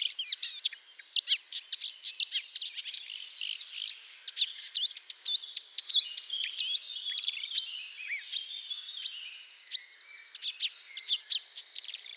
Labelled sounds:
Marsh Warbler (Acrocephalus palustris)